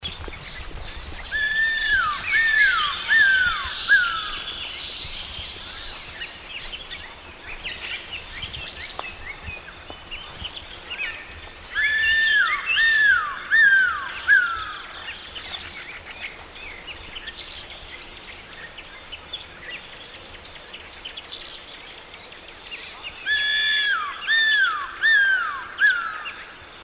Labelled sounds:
Cuckoo Roller (Leptosomus discolor)
- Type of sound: song
- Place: Mananara Lodge, Anjozorobe, Madagascar
- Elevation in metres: 1300
- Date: 2013-12-15 08:30